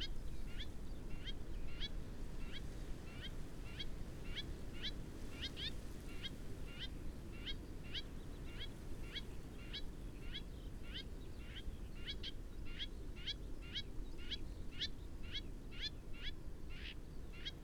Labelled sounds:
Common Whitethroat (Curruca communis)
- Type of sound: call